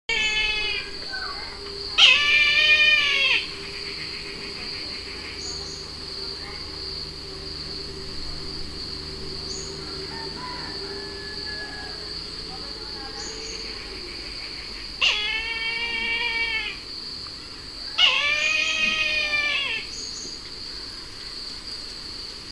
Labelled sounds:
Brahminy Kite (Haliastur indus)
- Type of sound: call
- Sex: male
- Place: Tiswadi (near Malar), North Goa, Goa, India
- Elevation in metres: 0
- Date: 2017-09-14 11:00
- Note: Single male alighting on a tree directly above me